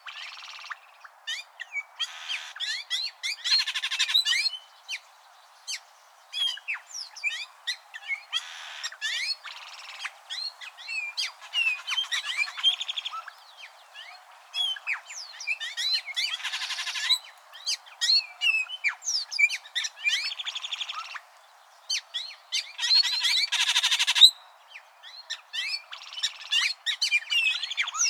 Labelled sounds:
Austral Blackbird (Curaeus curaeus)
- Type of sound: song